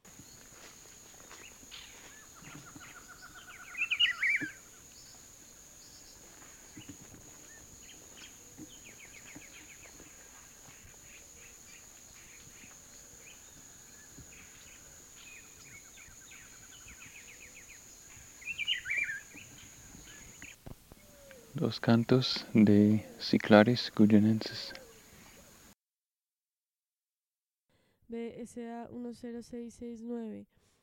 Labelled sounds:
Rufous-browed Peppershrike (Cyclarhis gujanensis)
- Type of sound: song
- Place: Arauca, Arauca, Caño Limón, Colombia
- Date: 1991-05-26